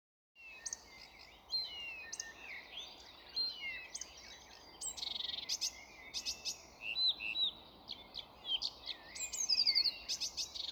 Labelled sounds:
Blyth's Reed Warbler (Acrocephalus dumetorum)
- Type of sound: song
- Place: Hovdestalund, Västerås, Västerås Municipality, Västmanlands län, Sweden
- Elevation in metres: 20
- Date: 2019-06-06 03:00